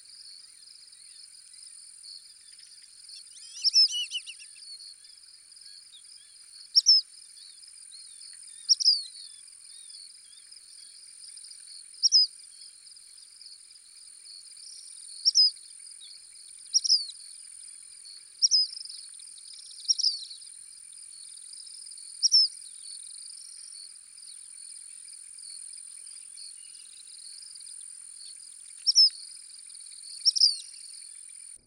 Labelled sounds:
Black Phoebe (Sayornis nigricans)
- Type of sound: call